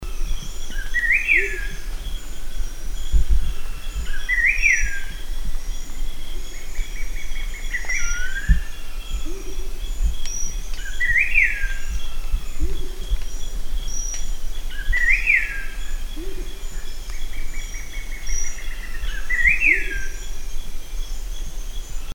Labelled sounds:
Slate-colored Grosbeak (Saltator grossus)
- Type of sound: song
- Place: São João do Carú, State of Maranhão, Brazil
- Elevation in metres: 280
- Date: 2023-11-17 06:00